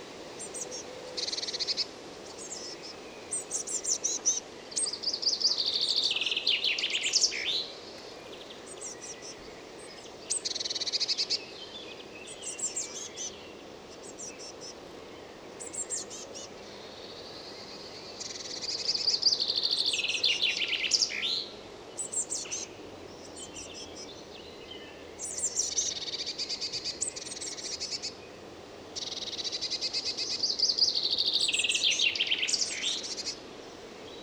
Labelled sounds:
Common Chaffinch (Fringilla coelebs)
- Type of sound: song